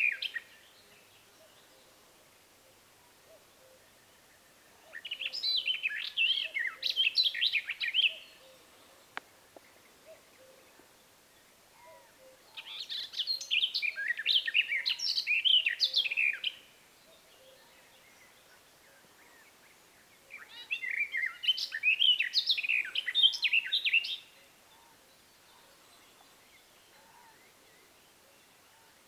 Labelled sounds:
Barred Warbler (Curruca nisoria)
- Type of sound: song